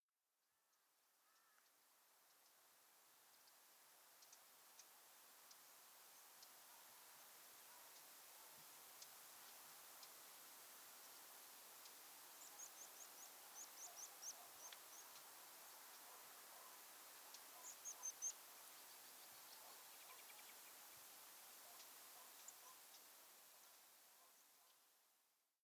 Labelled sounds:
Meadow Pipit (Anthus pratensis)
- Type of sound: flight call
- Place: Alvega e Concavada (near Concavada), Abrantes, Santarém, Portugal
- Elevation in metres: 60
- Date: 2021-01-16 17:00